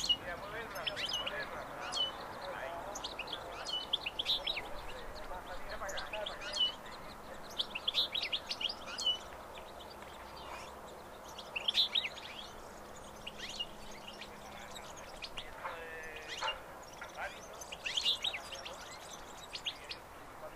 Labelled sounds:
European Goldfinch (Carduelis carduelis)